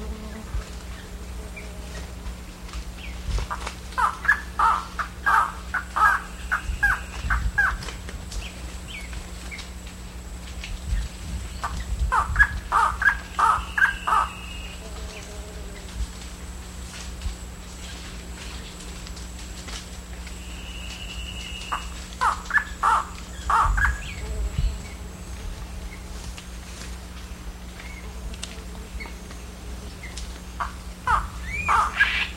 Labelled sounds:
Manu Antbird (Cercomacra manu)
- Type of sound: song